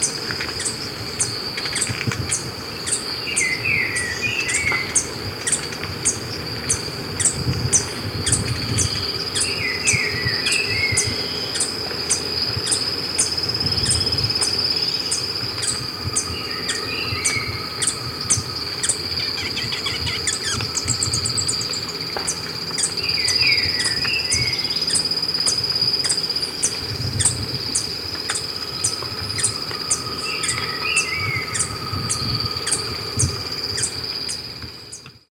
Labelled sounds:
White-tipped Sicklebill (Eutoxeres aquila)
- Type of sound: song